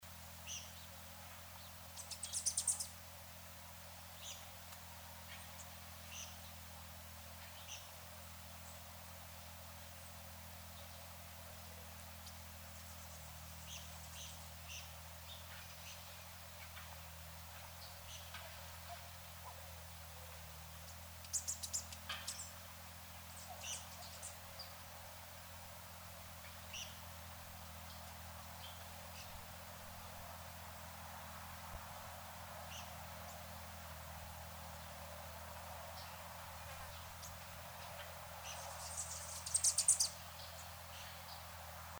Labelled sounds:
Tamarugo Conebill (Conirostrum tamarugense)
- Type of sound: alarm call
- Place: Pozo Almonte (near La Huayca), Tamarugal, Región de Tarapacá, Chile
- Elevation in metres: 1000
- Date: 2017-02-05 10:00